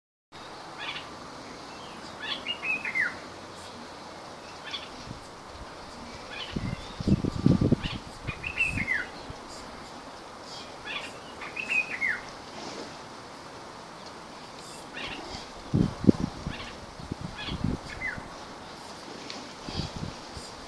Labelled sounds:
Dark-capped Bulbul (Pycnonotus tricolor)
- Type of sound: song
- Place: Tshwane (near Pretoria), Pretoria, Gauteng, South Africa
- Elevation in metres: 1400
- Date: 2013-10-27 14:30
- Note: Bird perched in a tree, sunny weather